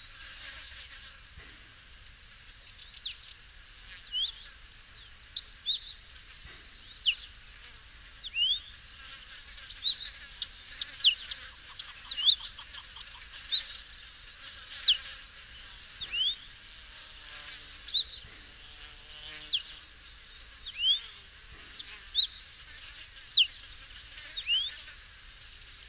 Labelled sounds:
Long-billed Pipit (Anthus similis)
- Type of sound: song